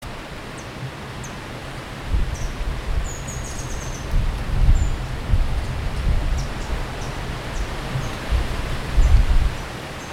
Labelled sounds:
Rufous-tailed Hummingbird (Amazilia tzacatl)
- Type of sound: flight call, song
- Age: adult
- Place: Poás Volcano National Park, Poás, Alajuela, Costa Rica
- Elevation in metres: 2500
- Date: 2017-01-12 09:00